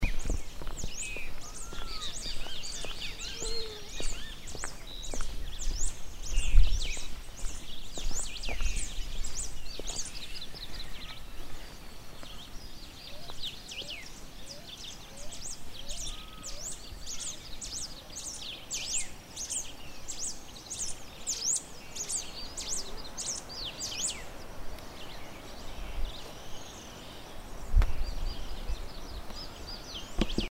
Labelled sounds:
Cinereous Warbling Finch (Microspingus cinereus)
- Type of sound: song
- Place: Palma Chueca, Rivadavia, Salta, Argentina
- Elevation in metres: 200
- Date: 2011-01-19 7:00